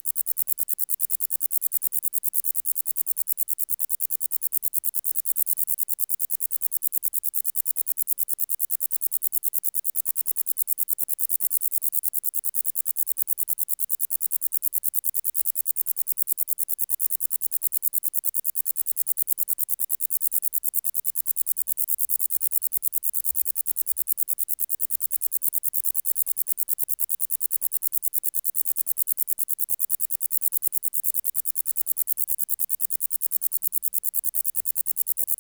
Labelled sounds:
Croatian Meadow Bush-cricket (Bicolorana kraussi)
- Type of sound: calling song